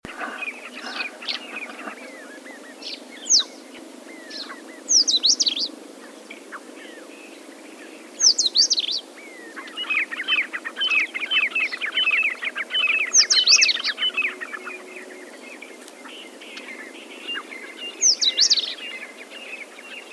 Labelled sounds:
Indian Robin (Copsychus fulicatus)
- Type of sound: song
- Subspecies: cambaiensis
- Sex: male
- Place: Lala-Naliya Grassland Reserve, Kutch, Gujarat (approx location), India
- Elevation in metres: 80
- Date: 2013-01-30 08:00